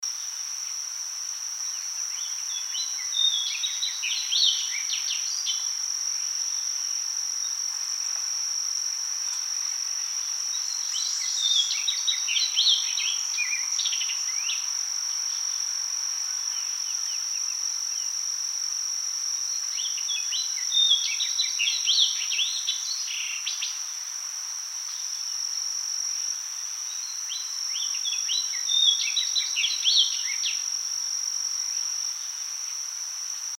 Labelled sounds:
Orchard Oriole (Icterus spurius)
- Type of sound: song
- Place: Devils Elbow, Trigg County, Kentucky, United States
- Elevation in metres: 110
- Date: 2018-06-13 11:00